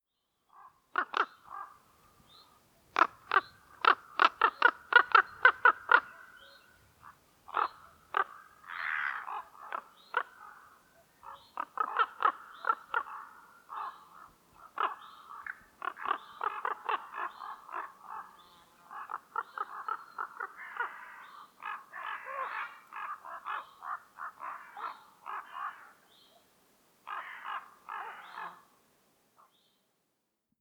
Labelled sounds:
Northern Raven (Corvus corax)
- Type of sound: call
- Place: Sorbiers, Hautes-Alpes, Provence-Alpes-Côte d'Azur [Localisation communale], France
- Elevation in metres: 850
- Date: 2020-04-22 12:00